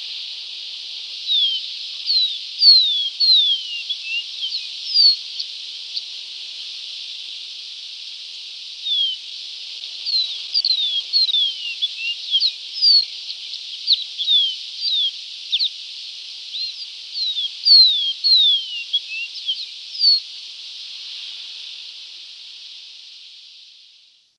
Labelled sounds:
Tawny-bellied Seedeater (Sporophila hypoxantha)
- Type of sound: song